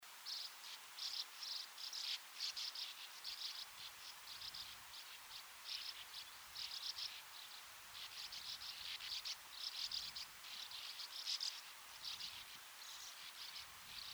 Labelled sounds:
Sand Martin (Riparia riparia)
- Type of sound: call, flight call
- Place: Stony Creek Metropark, Macomb County, Michigan, United States
- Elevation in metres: 240
- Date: 2016-06-29 13:30
- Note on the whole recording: Recorded in front of a Bank Swallow colony. Alarm calls due to my presence at 0:26,0. See XC325094